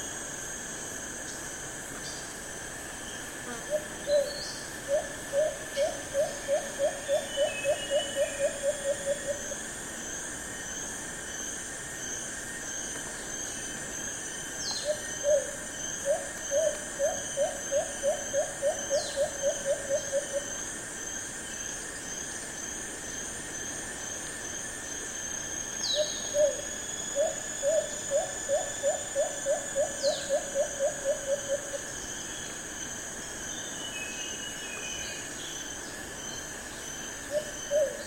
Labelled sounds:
White-eared Brown Dove (Phapitreron leucotis)
- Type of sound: song